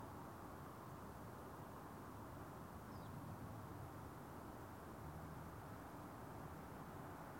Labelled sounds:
Ortolan Bunting (Emberiza hortulana)
- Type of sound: nocturnal flight call
- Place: Kalmthout, Antwerpen, Vlaanderen, Belgium
- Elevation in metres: 20
- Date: 2020-09-01 02:00